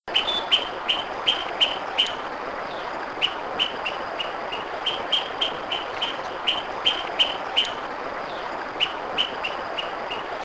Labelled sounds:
Smoke-colored Pewee (Contopus fumigatus)
- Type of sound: song
- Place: La Mucuy, Merida, Venezuela
- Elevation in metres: 2000
- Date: 2000-01-22 00:00